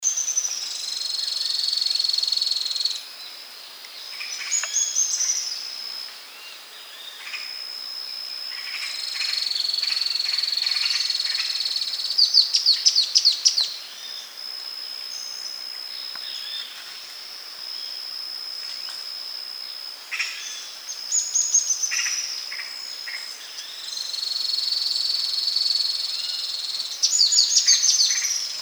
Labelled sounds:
Orange-bellied Antwren (Terenura sicki)
- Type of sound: call, song
- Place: RPPN Frei Caneca, Jaqueira, Pernambuco, Brazil
- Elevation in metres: 540
- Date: 2011-08-20 06:40
- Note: Male. After playback. The song is the dry trill at 0.6s, 8.8s, 23.8s. The calls are at 12.2s and 27.0s. These vocalizations are pretty much identical to those of Streak-capped Antwren T. maculata